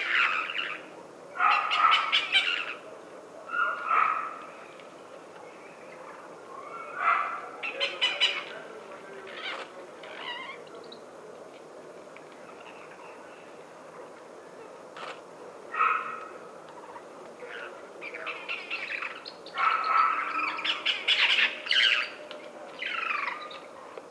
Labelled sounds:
White-fronted Amazon (Amazona albifrons)